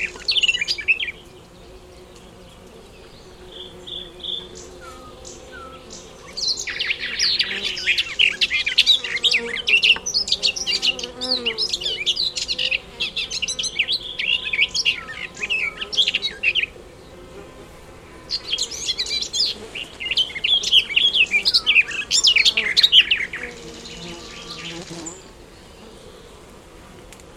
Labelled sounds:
Garden Warbler (Sylvia borin)
- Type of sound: song